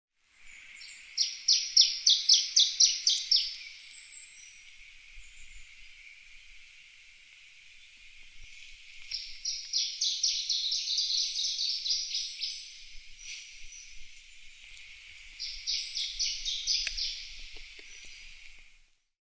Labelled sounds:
Canary Islands Chiffchaff (Phylloscopus canariensis)
- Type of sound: song
- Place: Isla de la Palma (near Puntallana), Santa Cruz de Tenerife, Canarias, Spain
- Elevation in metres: 600
- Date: 2012-12-10 09:00